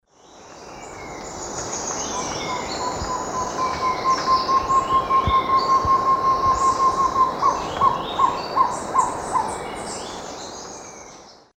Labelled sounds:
Short-tailed Antthrush (Chamaeza campanisona)
- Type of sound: song
- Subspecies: punctigula
- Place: Napo: 3 km NW Guagua Sumaco, Ecuador
- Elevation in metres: 1260
- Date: 2002-02-18